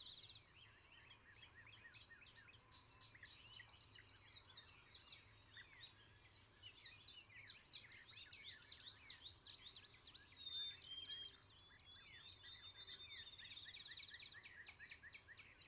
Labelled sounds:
Blackpoll Warbler (Setophaga striata)